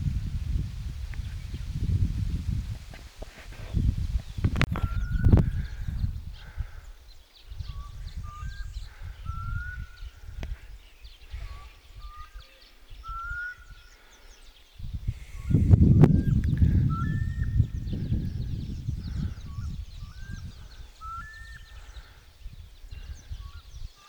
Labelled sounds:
Black Cuckoo (Cuculus clamosus)
- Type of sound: call